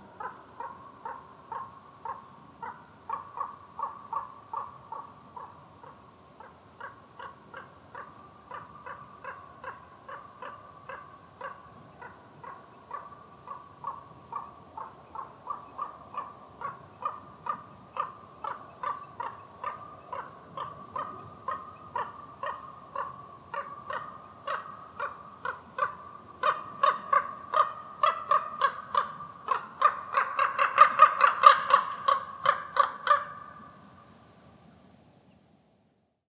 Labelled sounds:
Northern Raven (Corvus corax)
- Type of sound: flight call